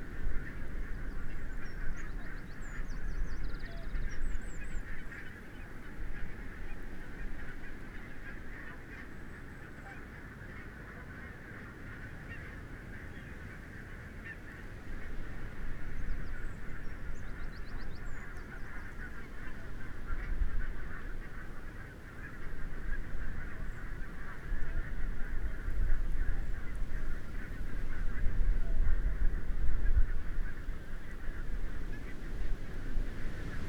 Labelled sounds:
Barnacle Goose (Branta leucopsis)